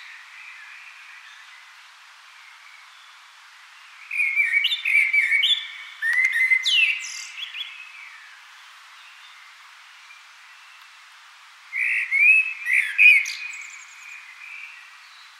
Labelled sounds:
Common Blackbird (Turdus merula)
- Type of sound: song